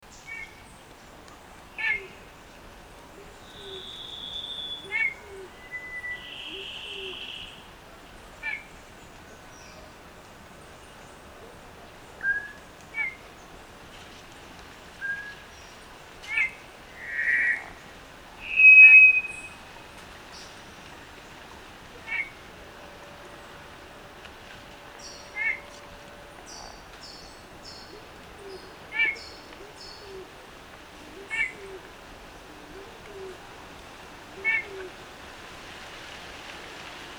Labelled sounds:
White-eyed Thrush (Turdus jamaicensis)
- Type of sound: call
- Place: Silver Hill Gap, St. Andrew, Jamaica
- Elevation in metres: 1100
- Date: 2016-03-16 16:50